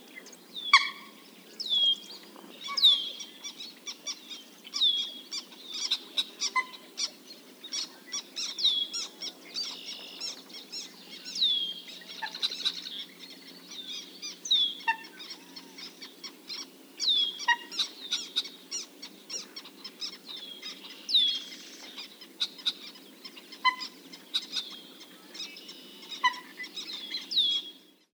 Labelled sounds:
Common Gallinule (Gallinula galeata)